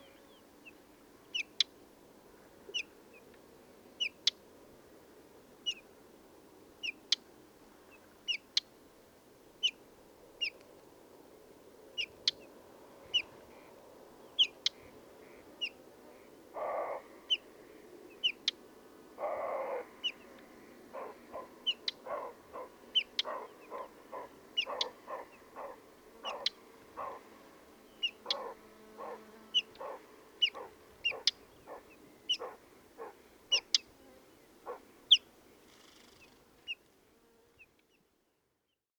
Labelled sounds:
Whinchat (Saxicola rubetra)
- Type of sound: alarm call